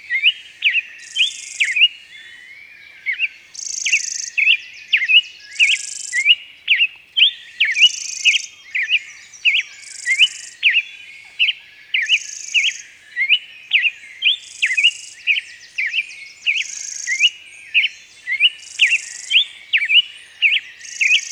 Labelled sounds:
Hepatic Tanager (Piranga hepatica)
- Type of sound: song